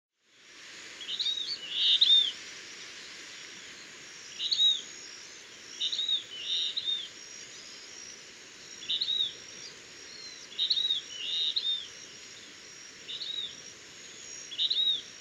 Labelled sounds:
Yellow-bellied Elaenia (Elaenia flavogaster)